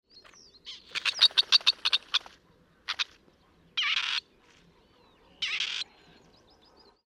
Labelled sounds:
Grey Partridge (Perdix perdix)
- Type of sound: call, flight call
- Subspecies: perdix
- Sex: male
- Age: adult
- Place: Biebrza and Narew Valley, Poland
- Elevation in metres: 110
- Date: 2020-05-09 21:00